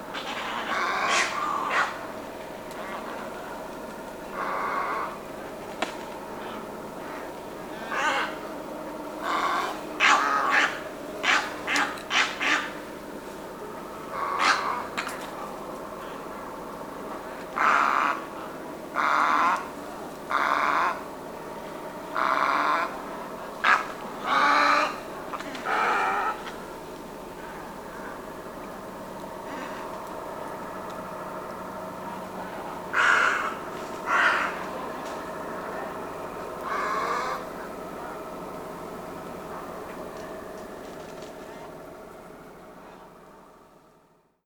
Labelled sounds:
Little Egret (Egretta garzetta)